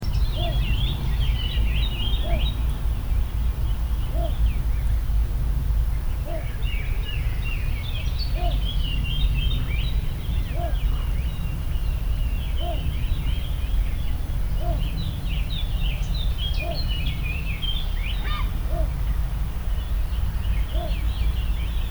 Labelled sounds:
Little Bittern (Ixobrychus minutus)
- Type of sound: song
- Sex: male
- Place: Canzolino-Via Pianezze (near Canzolino), Provincia di Trento, Trentino-Alto Adige, Italy
- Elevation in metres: 500
- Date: 2019-06-07 07:30